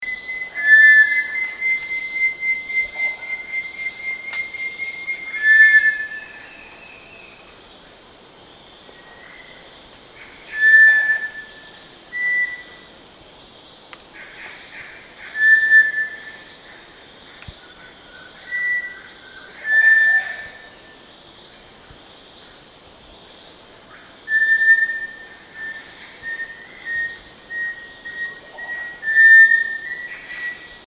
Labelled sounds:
Cinereous Tinamou (Crypturellus cinereus)
- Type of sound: song
- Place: Amazonia Lodge, Peru
- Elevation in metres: 500